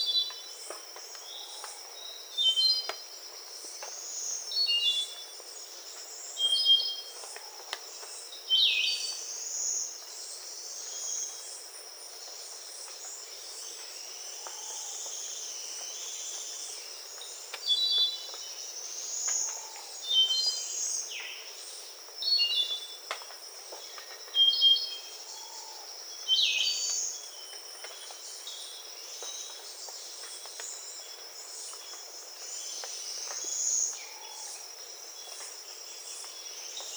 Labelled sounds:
Andean Solitaire (Myadestes ralloides)
- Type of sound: song